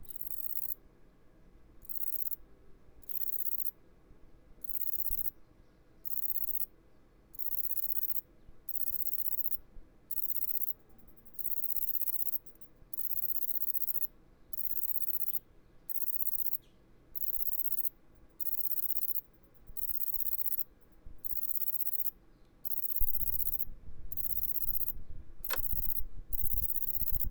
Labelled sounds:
Bicolorana bicolor
- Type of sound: calling song
- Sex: male
- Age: adult
- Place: Sofia hollow: Bezden village, Bulgaria
- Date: 2008-06-29 13:40
- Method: studio recording